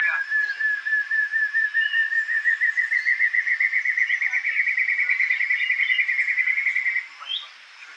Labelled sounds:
Black-and-yellow Broadbill (Eurylaimus ochromalus)
- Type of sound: call
- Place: Takua Pa, Phang-nga, Thailand
- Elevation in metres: 10
- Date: 2012-11-28 01:17